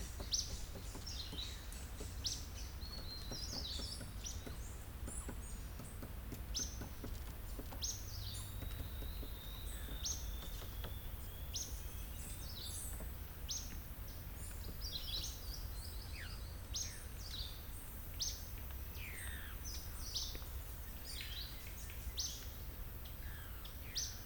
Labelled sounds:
Acadian Flycatcher (Empidonax virescens)
- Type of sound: call
- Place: Pipeline Road, Soberania National Park, Panama
- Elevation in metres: 70
- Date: 2017-03-09 08:33
- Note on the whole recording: The frequent chips (e.g., 0:00, 0:02, 0:06, 0:07) were from the Acadian Flycatcher. The pecking was by a Cinnamon Woodpecker